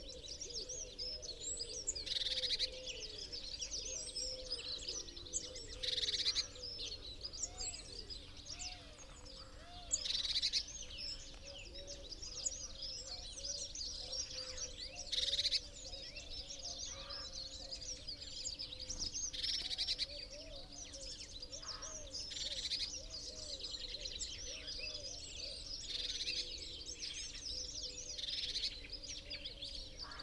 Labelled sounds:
Eurasian Blue Tit (Cyanistes caeruleus)
- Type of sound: call
- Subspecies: obscurus
- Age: adult
- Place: Ryedale District, (near Helperthorpe), North Yorkshire, England, United Kingdom
- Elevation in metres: 80
- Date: 2021-02-21 07:40
- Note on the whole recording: Blue tit call ... dpa 4060s clipped to twigs to Zoom H5 ... taken from extended recording ... background noise